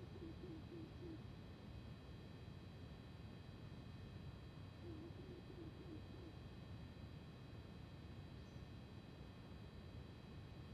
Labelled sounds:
Spectacled Imperial Pigeon (Ducula perspicillata)
- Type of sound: song